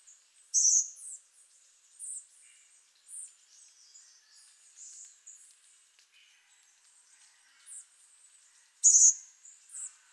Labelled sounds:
Golden-browed Warbler (Basileuterus belli)
- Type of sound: call
- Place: Mex DF entrance Desierto de los Leones, Mexico
- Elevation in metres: 2900
- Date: 2023-07-05 07:09